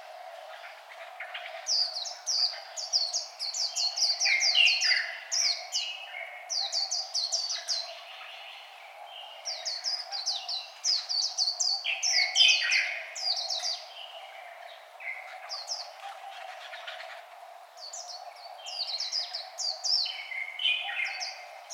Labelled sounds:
Swinhoe's White-eye (Zosterops simplex)
- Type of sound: dawn song